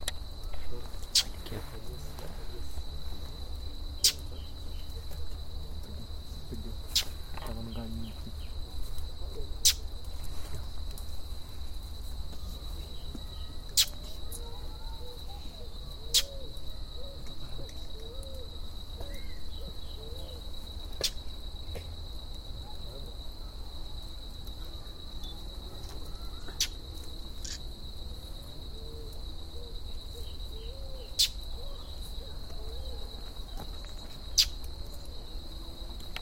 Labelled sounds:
Rufous Gnateater (Conopophaga lineata)
- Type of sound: call
- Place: Parque Estadual do Juquery, Franco da Rocha, São Paulo, Brazil
- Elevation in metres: 750
- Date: 2018-07-07 10:00
- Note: Sorry for the background talk